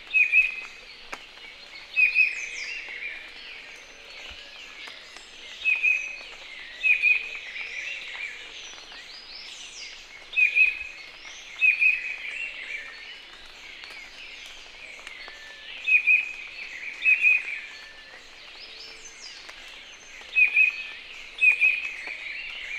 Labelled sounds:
Red-crowned Ant Tanager (Habia rubica)
- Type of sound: song